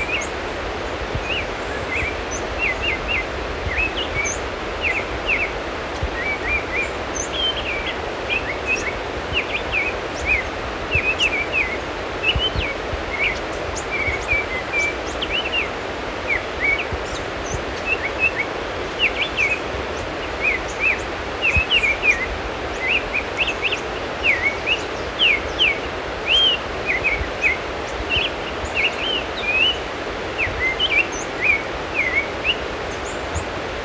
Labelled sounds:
Chestnut-bellied Thrush (Turdus fulviventris)
- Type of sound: song